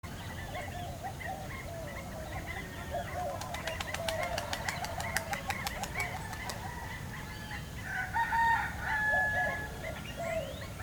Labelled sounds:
White-winged Dove (Zenaida asiatica)
- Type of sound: flapping of wings
- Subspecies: australis
- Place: Chomes, Puntarenas, Costa Rica
- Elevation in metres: 0
- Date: 2017-01-24 08:00